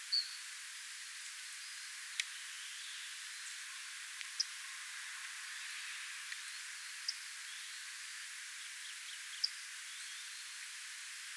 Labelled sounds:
Pine Bunting (Emberiza leucocephalos)
- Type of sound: call
- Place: Baikal Ringing Station, Tankhoy, Irkutsk, Russian Federation
- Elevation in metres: 440
- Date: 2018-05-28